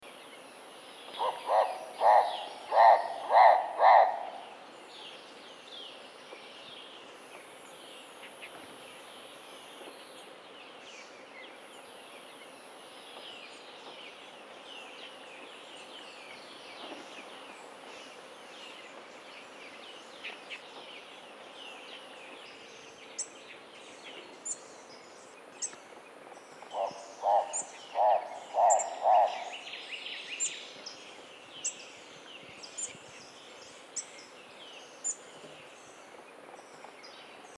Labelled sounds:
Hartlaub's Turaco (Tauraco hartlaubi)
- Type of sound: song
- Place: Arusha National Park, big clearing above Fig Tree, Arusha Region, Tanzania
- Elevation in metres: 2000
- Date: 2017-11-10 07:57